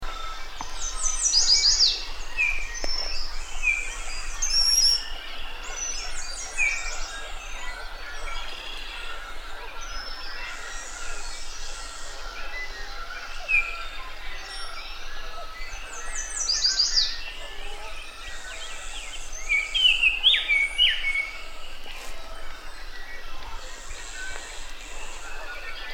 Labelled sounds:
Baltimore Oriole (Icterus galbula)
- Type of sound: song
- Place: 3 km south of Fishing Lake, SK, Canada
- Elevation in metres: 3
- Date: 2013-05-18 06:44